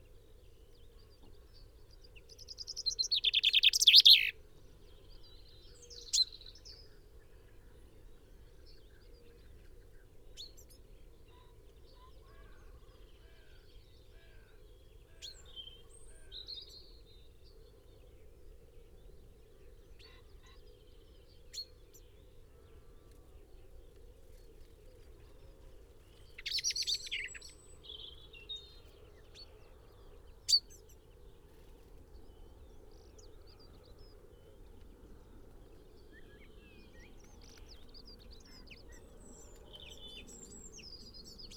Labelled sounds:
Common Chaffinch (Fringilla coelebs)
- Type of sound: song
- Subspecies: coelebs
- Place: Ryedale District (near Helperthorpe), North Yorkshire, England, United Kingdom
- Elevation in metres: 80
- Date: 2022-03-25 06:13